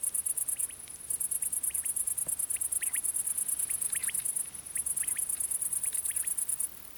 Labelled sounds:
Common Quail (Coturnix coturnix)
- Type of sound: nocturnal flight call, song
- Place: Carolles, Manche, Normandie, France
- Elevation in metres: 60
- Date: 2022-06-17 02:30